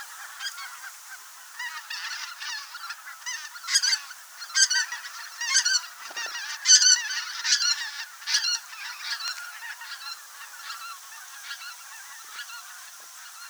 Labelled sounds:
Greater White-fronted Goose (Anser albifrons)
- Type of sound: flight call
- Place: Arrondissement Brugge (near Blankenberge), West-Vlaanderen, Vlaams Gewest, Belgium
- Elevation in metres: 0
- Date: 2022-10-30 12:15